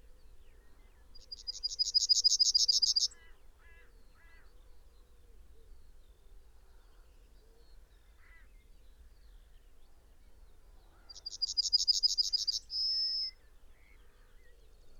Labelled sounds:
Yellowhammer (Emberiza citrinella)
- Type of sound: song